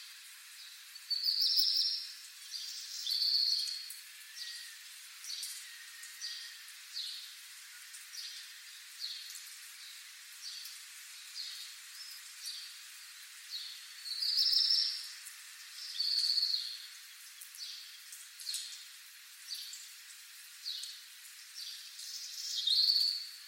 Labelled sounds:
Black Redstart (Phoenicurus ochruros)
- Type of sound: song